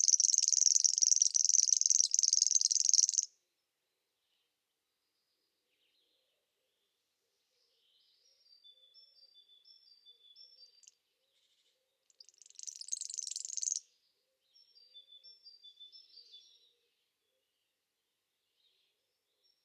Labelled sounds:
Common Grasshopper Warbler (Locustella naevia)